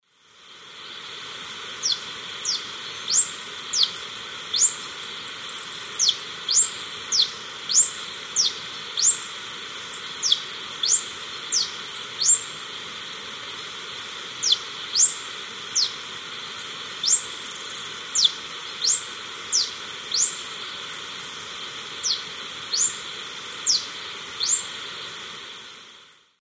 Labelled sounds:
Yellow-throated Bush Tanager (Chlorospingus flavigularis)
- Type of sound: dawn song
- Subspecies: flavigularis
- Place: Morona-Santiago: Macas-9 de Octubre road, Ecuador
- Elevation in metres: 1800
- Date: 1997-01-27 11:30